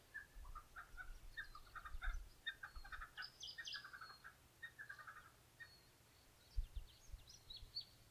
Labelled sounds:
Philby's Partridge (Alectoris philbyi)
- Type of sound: call
- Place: Tanomah, Aseer Province, Saudi Arabia
- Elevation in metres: 2200
- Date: 2020-07-29 07:00